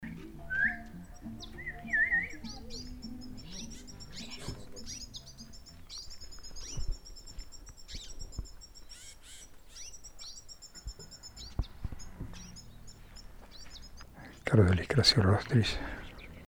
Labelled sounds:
Thick-billed Siskin (Spinus crassirostris)
- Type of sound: call
- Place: Azul Pampa, Jujuy, Argentina
- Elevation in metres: 3500
- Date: 2012-02-12 10:00